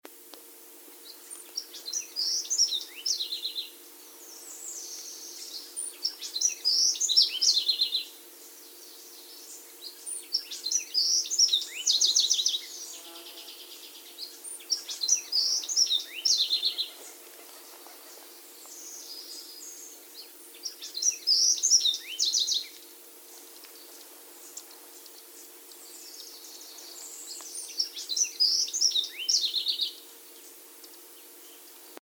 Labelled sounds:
House Wren (Troglodytes aedon)
- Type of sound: song
- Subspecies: brunneicollis
- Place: Floripondio Rd, NE slope Volcan de Nieve, Jalisco, Mexico
- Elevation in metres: 2450
- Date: 2001-02-20 09:15
- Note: Song after playback from near ground, then up to 10m up in Quercus in humid pine-oak forest